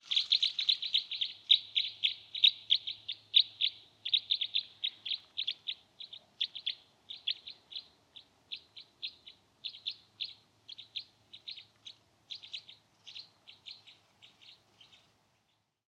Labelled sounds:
Red Crossbill (Loxia curvirostra)
- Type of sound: flight call
- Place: Bäcksjön, Umeå, Västerbottens län, Sweden
- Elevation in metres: 70
- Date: 2023-12-21 08:30